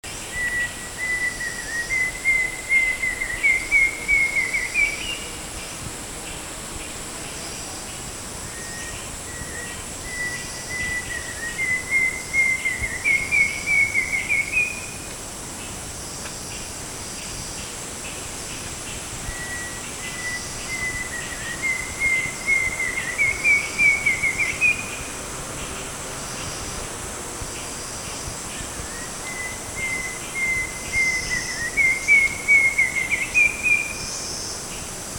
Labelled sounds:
Banded Bay Cuckoo (Cacomantis sonneratii)
- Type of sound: song
- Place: Doi Suthep, Thailand
- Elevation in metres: 1100
- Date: 1983-02-27 14:00